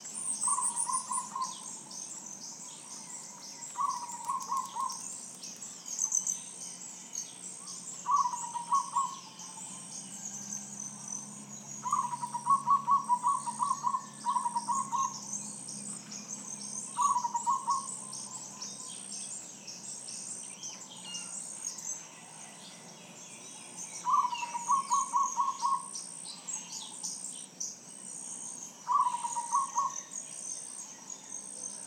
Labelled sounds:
Zebra Dove (Geopelia striata)
- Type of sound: song
- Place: Mahé, Baie Lazare, Seychelles
- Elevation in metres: 20
- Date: 2018-09-19 07:00